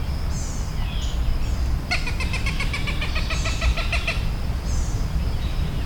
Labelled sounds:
Cooper's Hawk (Accipiter cooperii)
- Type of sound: call, call near nest
- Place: United States Michigan, Macomb County, United States
- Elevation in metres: 250
- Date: 2008-06-12